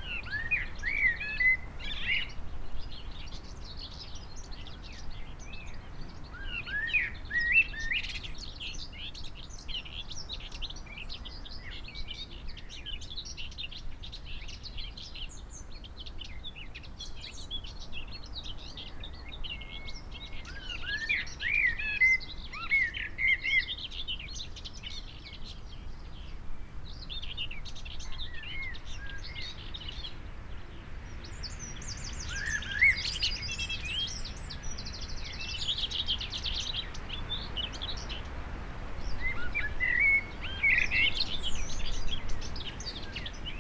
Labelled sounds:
Common Blackbird (Turdus merula)